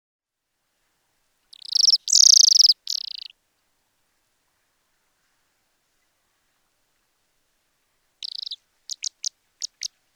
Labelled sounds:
Craveri's Murrelet (Synthliboramphus craveri)
- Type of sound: call
- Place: Bahia de Loreto, Baja California Sur, Mexico
- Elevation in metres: 0
- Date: 2020-12-28 10:00
- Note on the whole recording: Calls from a pair of birds on the water at close range, counter-calling with a more distant trio (not audible on this cut)